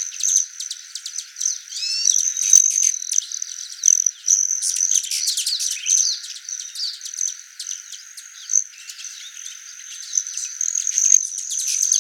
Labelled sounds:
Broad-tailed Hummingbird (Selasphorus platycercus)
- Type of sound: call